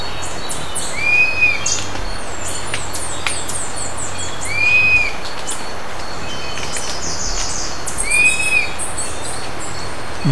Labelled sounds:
Multicolored Tanager (Chlorochrysa nitidissima)
- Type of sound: call, song
- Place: Parque Regional Barbas-Bremen, Filandia, Quindio. Sector Bremen-La Popa, Colombia
- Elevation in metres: 1800
- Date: 2007-11-04 06:10
- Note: OHM001A- 1801. No vistos, dos individuos forrajeando en dosel. Bosque montano bajo. A 30m del mic. Vocalización natural